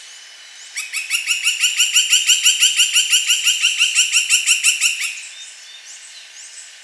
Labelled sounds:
Lineated Woodpecker (Dryocopus lineatus)
- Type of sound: song
- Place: Radisson Summit Hotel, Panamá, Panama
- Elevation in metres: 110
- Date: 2018-03-26 07:00